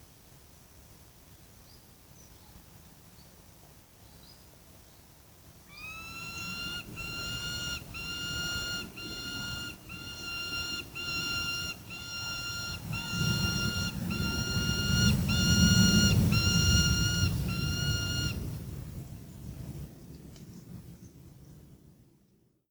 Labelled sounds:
Peregrine Falcon (Falco peregrinus)
- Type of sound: call